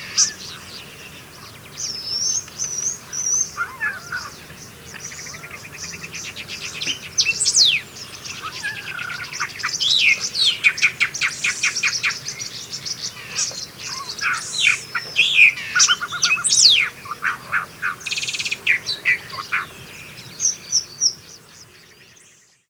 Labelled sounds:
Long-tailed Mockingbird (Mimus longicaudatus)
- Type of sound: song